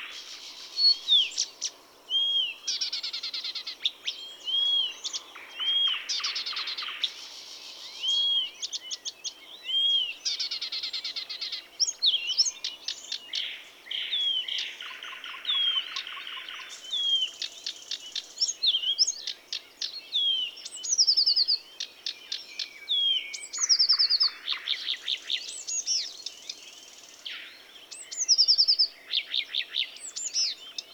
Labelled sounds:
Blyth's Reed Warbler (Acrocephalus dumetorum)